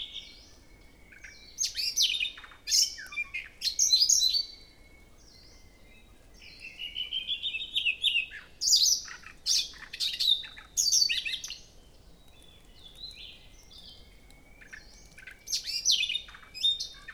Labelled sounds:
Siberian Rubythroat (Calliope calliope)
- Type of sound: song